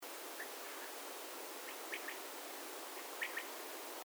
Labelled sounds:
Common Quail (Coturnix coturnix)
- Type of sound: nocturnal flight call, song
- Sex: male
- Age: adult
- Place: Mortel, Mook en Middelaar, Limburg, Netherlands
- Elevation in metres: 20
- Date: 2020-06-01 00:34